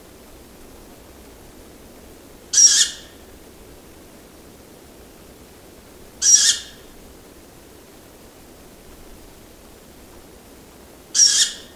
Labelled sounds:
Tawny Owl (Strix aluco)
- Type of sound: begging call